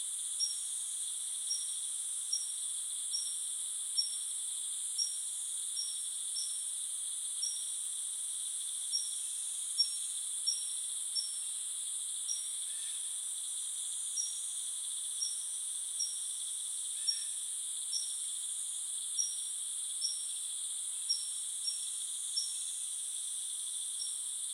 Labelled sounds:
Pale-legged Leaf Warbler (Phylloscopus tenellipes)
- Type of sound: call